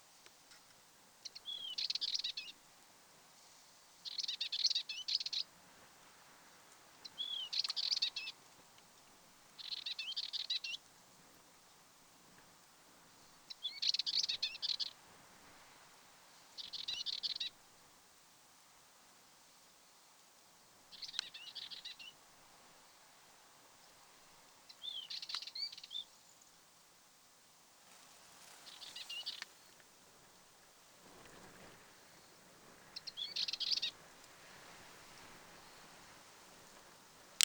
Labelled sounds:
Dartford Warbler (Curruca undata)
- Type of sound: song
- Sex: male
- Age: adult
- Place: Campo de Cariñena (near Fuendetodos), Zaragoza, Aragon, Spain
- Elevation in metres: 750
- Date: 2023-03-15 09:30